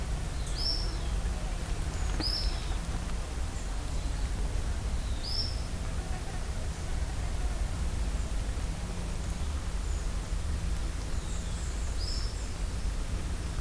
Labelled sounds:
Yellow-olive Flatbill (Tolmomyias sulphurescens)
- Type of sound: call
- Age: adult
- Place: Sede campestre da ADUFG, Hidrolândia, Goiás, Brazil
- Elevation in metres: 750
- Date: 2023-06-24 10:52
- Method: in the hand